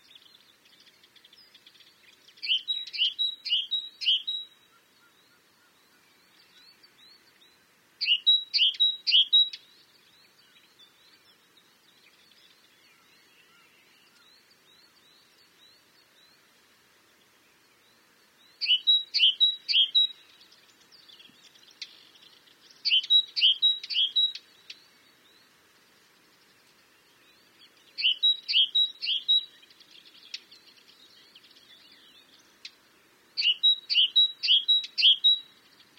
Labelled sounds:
Great Tit (Parus major)
- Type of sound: song